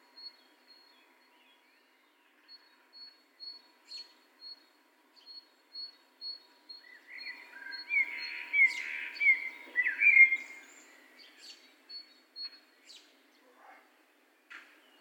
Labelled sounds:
Common Blackbird (Turdus merula)
- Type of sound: song